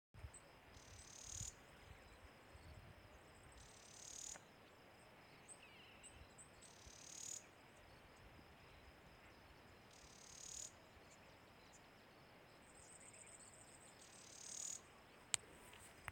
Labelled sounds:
Winding Cisticola (Cisticola marginatus)
- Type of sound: call
- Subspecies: nyansae
- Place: Osoit, oloitoktok, Kenya
- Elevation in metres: 1400
- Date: 2020-02-04 16:37
- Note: Habitat:damp grassland